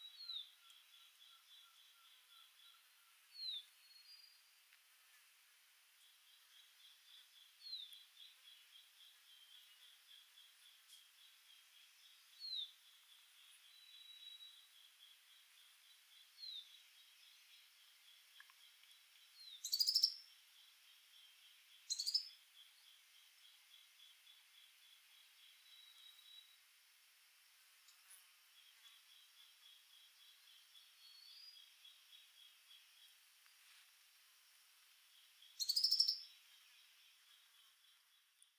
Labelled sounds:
Green-tailed Sunbird (Aethopyga nipalensis)
- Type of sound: call